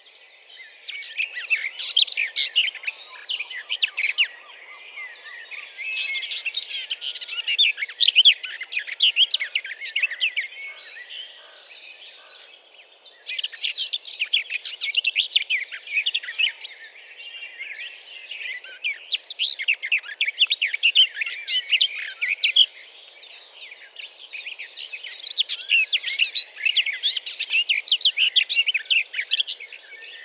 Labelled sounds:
Garden Warbler (Sylvia borin)
- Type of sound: song
- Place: Hersfeld-Rotenburg (near Wildeck), Kassel, Hessen, Germany
- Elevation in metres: 220
- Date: 2022-06-01 05:30